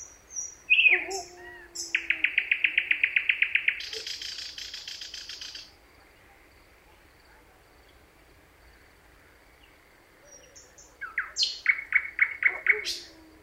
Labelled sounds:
Common Nightingale (Luscinia megarhynchos)
- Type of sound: song